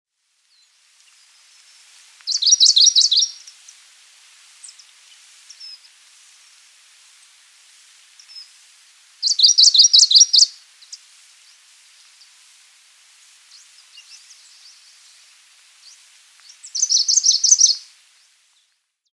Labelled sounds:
Greenish Warbler (Phylloscopus trochiloides)
- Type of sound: song
- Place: Simkota, Bhutan
- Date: 2003-08-12